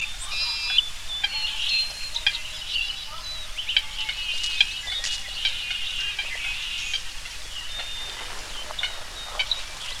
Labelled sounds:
American Coot (Fulica americana)
- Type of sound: ID certainty 100%. (Archiv. tape 169 side A track 40 seq. A)